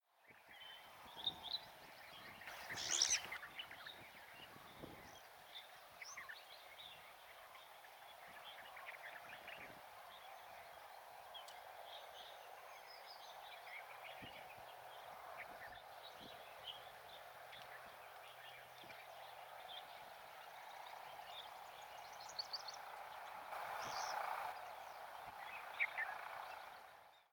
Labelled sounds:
Dusky Crag Martin (Ptyonoprogne concolor)
- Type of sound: call
- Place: Agali, Palakkad, Kerala, India
- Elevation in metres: 550
- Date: 2018-02-23 07:30